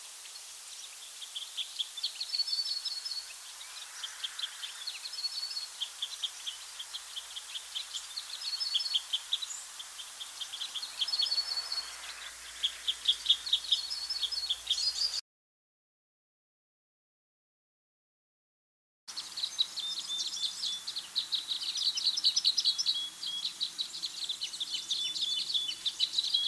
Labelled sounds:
Red Crossbill (Loxia curvirostra)